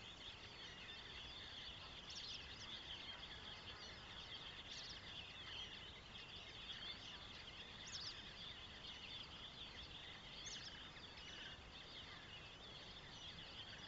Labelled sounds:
Common Linnet (Linaria cannabina)